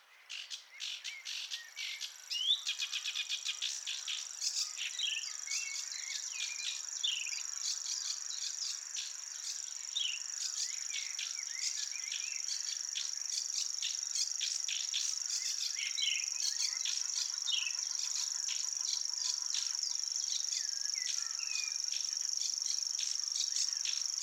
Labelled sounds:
Common Grasshopper Warbler (Locustella naevia)
- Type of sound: song
- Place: Bernissart, Hainaut, Wallonie, Belgium
- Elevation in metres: 20
- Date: 2017-04-27 08:00